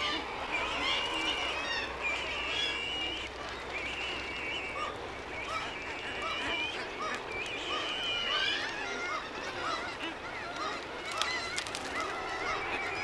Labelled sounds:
Common Murre (Uria aalge)